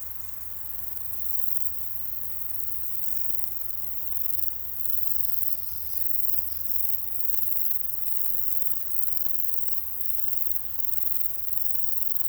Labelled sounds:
Bicolorana bicolor
- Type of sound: calling song